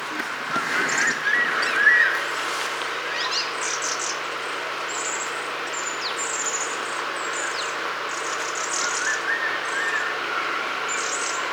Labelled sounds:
Crested Serpent Eagle (Spilornis cheela)
- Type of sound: call
- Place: Wuling, Taiwan
- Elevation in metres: 1700
- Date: 2020-01-21 10:00